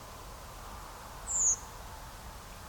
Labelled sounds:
Redwing (Turdus iliacus)
- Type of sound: nocturnal flight call
- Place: Arrondissement de Poitiers (near Liniers), Vienne, Nouvelle-Aquitaine, France
- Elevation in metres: 130
- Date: 2022-02-09 02:30